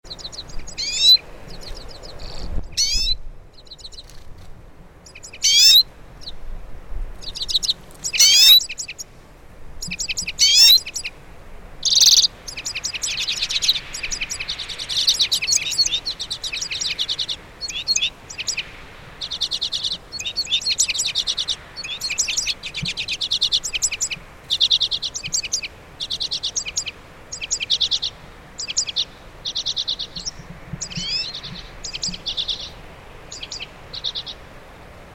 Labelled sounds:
Lesser Redpoll (Acanthis cabaret)
- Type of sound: call, song
- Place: Monno, Provincia di Brescia, Lombardia, Italy
- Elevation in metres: 2100
- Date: 2016-06-27 10:15